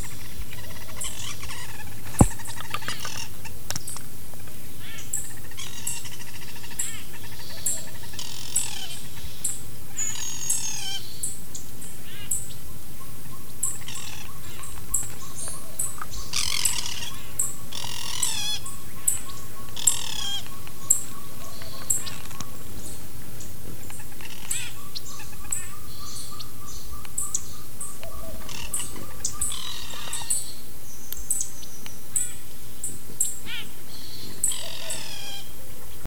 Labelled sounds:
Boat-billed Flycatcher (Megarynchus pitangua)
- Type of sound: call